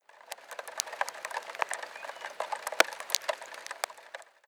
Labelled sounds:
Eurasian Stone-curlew (Burhinus oedicnemus)
- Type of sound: nocturnal flight call
- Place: Tarnos, Landes, Nouvelle-Aquitaine, France
- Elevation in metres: 40
- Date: 2021-04-26 21:31